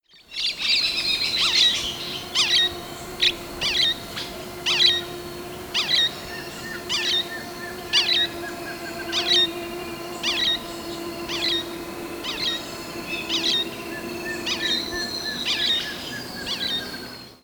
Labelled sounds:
Pileated Parrot (Pionopsitta pileata)
- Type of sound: flight call
- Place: Libertador General San Martín Department, Misiones, Misiones Province, Argentina
- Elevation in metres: 170
- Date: 2020-09-16 09:00
- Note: Dos individuos en vuelo a mucha altura. Reserva Privada Curindy